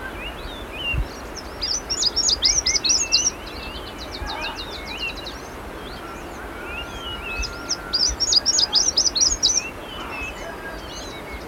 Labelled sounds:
Slate-throated Whitestart (Myioborus miniatus)
- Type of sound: song